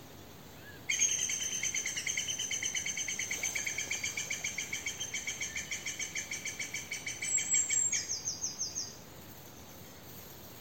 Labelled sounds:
Iberian Green Woodpecker (Picus sharpei)
- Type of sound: song
- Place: Soto del Real - Reserva de la biosfera Cuencas altas de los ríos Manzanares, Lozoya y Guadarrama, Spain
- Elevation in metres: 900
- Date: 2020-05-09 9:20